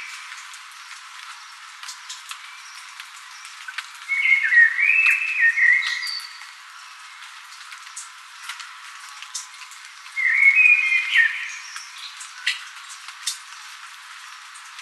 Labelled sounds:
Common Blackbird (Turdus merula)
- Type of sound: song